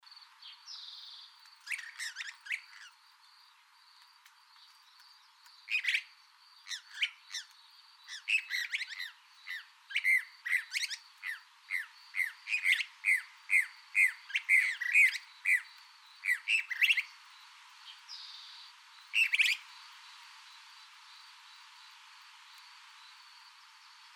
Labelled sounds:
Brown-crested Flycatcher (Myiarchus tyrannulus)
- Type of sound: call
- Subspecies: magister
- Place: Portal, Arizona, United States
- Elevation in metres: 1400
- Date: 2012-06-15 06:18
- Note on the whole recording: interaction calls among three birds